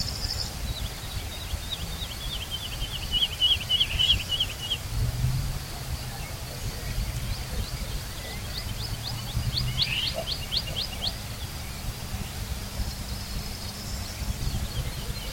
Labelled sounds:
Woodlark (Lullula arborea)
- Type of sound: song